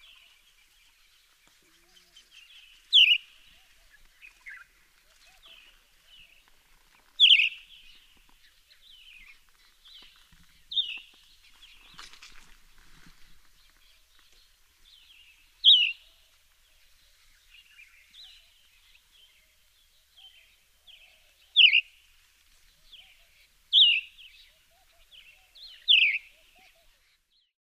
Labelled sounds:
Blackstart (Oenanthe melanura)
- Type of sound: song